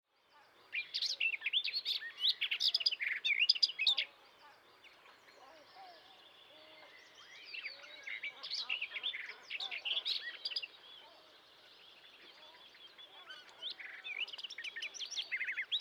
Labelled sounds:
Barred Warbler (Curruca nisoria)
- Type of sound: song
- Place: Stora Karlsö, Gotland, Sweden
- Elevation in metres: 30
- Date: 2019-06-04 15:25